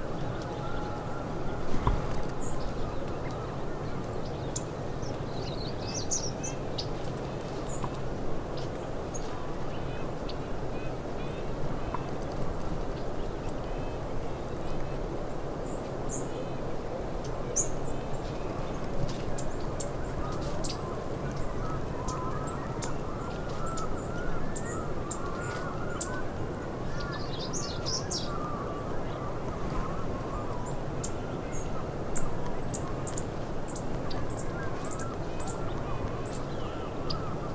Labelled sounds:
Townsend's Warbler (Setophaga townsendi)
- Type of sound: call